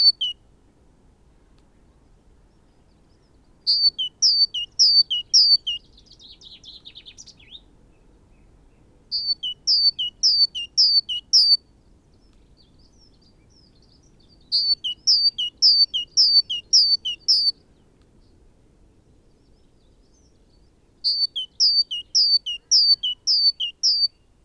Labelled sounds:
Great Tit (Parus major)
- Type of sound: song